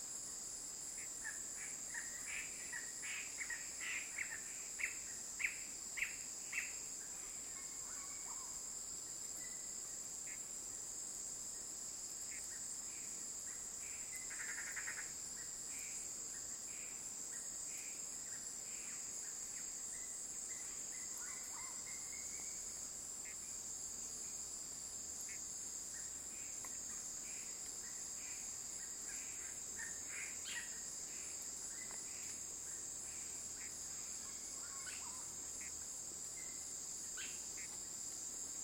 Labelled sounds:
Grey Antbird (Cercomacra cinerascens)
- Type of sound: song